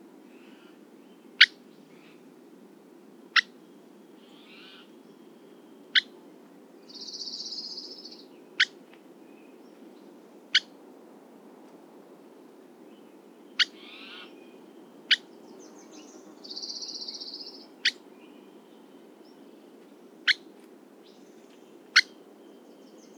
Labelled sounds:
California Thrasher (Toxostoma redivivum)
- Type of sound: call